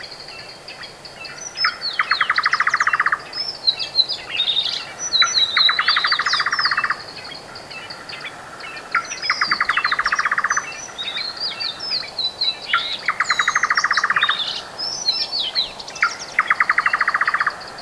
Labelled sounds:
Madagascar Nightjar (Caprimulgus madagascariensis)
- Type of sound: song